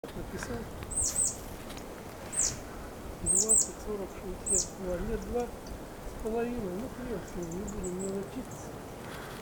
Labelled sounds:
Marsh Tit (Poecile palustris)
- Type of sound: call
- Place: Khasansky District, Primorsky Krai, Russian Federation
- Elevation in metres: 60
- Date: 2016-04-12 08:30